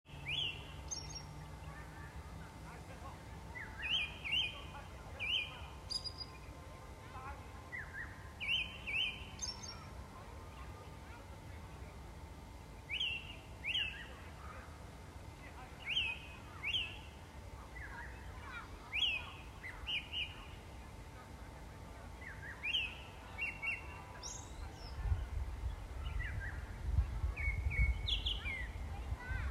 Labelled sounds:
Black-breasted Thrush (Turdus dissimilis)
- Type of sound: imitation, song
- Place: Nanmenxincun, Dali, Yunnan, China
- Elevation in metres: 2100
- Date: 2022-04-12 19:29
- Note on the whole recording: Mimicking yellow-billed grosbeak and maybe others that I don't recognize